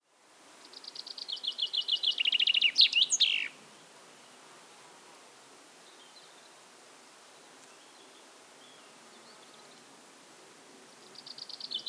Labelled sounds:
Common Chaffinch (Fringilla coelebs)
- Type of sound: song
- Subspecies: coelebs
- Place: Milhars, Tarn, Occitanie, France
- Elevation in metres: 300
- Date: 2017-04-16 17:35